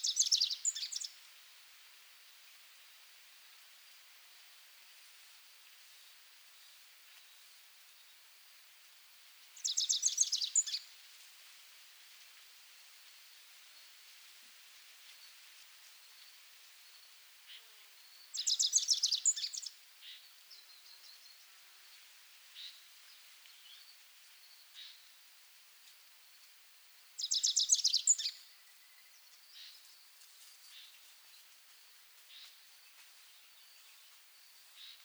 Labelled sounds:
Rufous-crowned Sparrow (Aimophila ruficeps)
- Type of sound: song